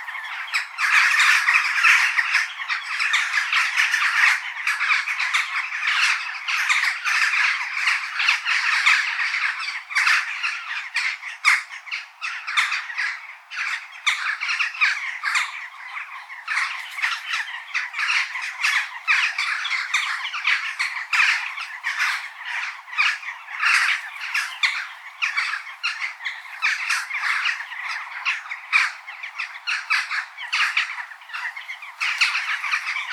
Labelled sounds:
Western Jackdaw (Coloeus monedula)
- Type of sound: call